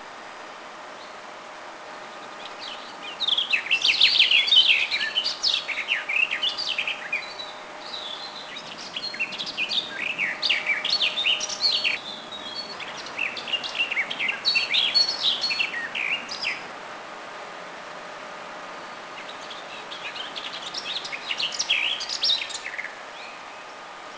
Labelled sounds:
Eurasian Blackcap (Sylvia atricapilla)
- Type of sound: song